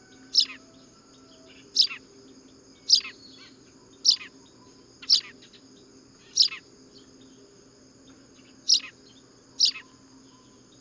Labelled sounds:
Eurasian Tree Sparrow (Passer montanus)
- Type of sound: call